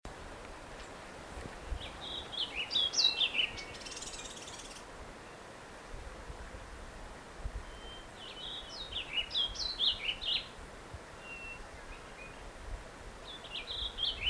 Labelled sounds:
Warbling Vireo (Vireo gilvus)
- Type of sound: song
- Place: Arizona (near Hereford), Cochise County, Arizona, United States
- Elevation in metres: 2300
- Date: 2017-06-10 11:30
- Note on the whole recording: Recording not modified. Bird was in the upper portion of the canopy which was riparian trees in Madrean upland forest. Male appeared to have a female companion in the same territory